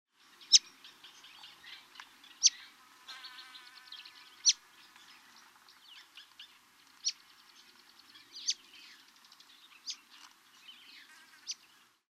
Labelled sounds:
Karoo Scrub Robin (Cercotrichas coryphoeus)
- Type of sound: call
- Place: Brandvlei area, Northern Cape, South Africa
- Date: 2017-09-20 10:00